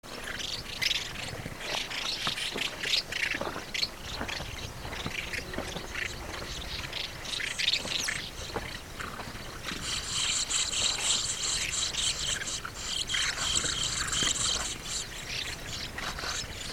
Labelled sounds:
Siberian House Martin (Delichon lagopodum)
- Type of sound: call
- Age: juvenile
- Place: Khonuu, Momskiy Natsional'nyy Ulus, Respublika Sakha (Yakutiya), Russian Federation
- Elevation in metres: 200
- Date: 2018-07-10 07:00